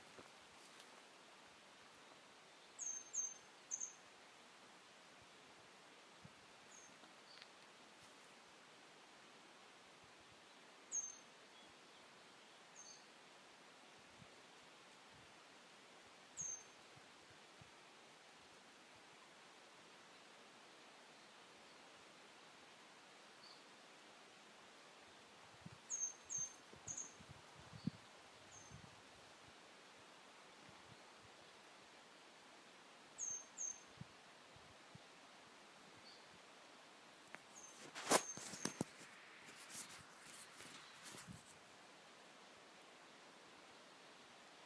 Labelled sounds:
Brown Creeper (Certhia americana)